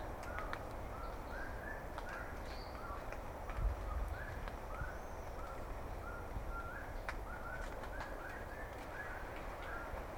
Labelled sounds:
Slaty-breasted Wood Rail (Aramides saracura)
- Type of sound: song